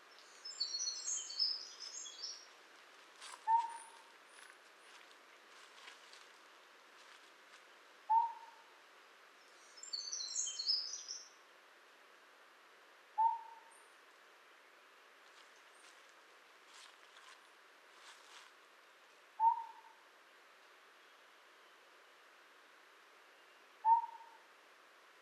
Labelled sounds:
Blue-throated Motmot (Aspatha gularis)
- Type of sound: call